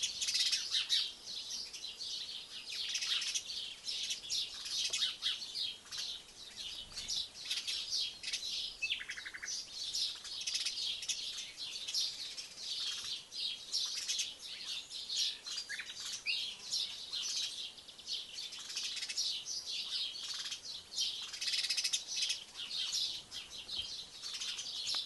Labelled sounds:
House Sparrow (Passer domesticus)